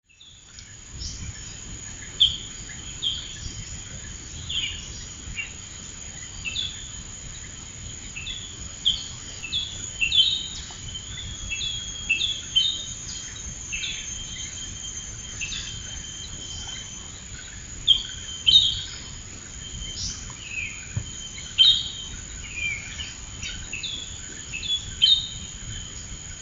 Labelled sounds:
Black-and-white Bulbul (Microtarsus melanoleucos)
- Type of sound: call
- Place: Upper Maruwai catchment, Central Kalimantan, Indonesia
- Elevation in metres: 300
- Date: 2006-03-07 9:30
- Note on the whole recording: Three birds in canopy at edge of clearing in tall kerangas/mixed dipterocarp forest